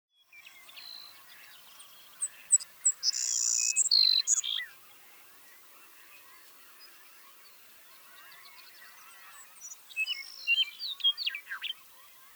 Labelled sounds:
Savannah Sparrow (Passerculus sandwichensis)
- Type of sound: song
- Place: Benton Lake NWR, Great Falls, Montana, United States
- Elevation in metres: 1100
- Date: 2011-05-31 08:38